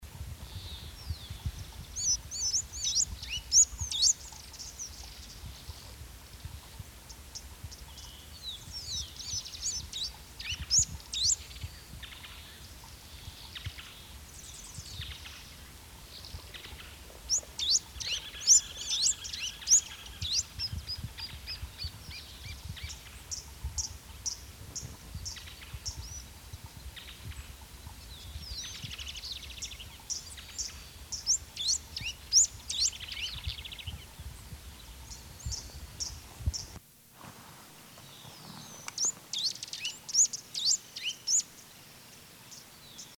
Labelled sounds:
Blue-and-yellow Tanager (Rauenia bonariensis)
- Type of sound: song
- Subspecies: schulzei
- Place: Salta: Finca El Candado, Argentina
- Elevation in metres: 2920
- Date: 2012-11-11 08:00
- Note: Male perched atop boulder in bushy canyon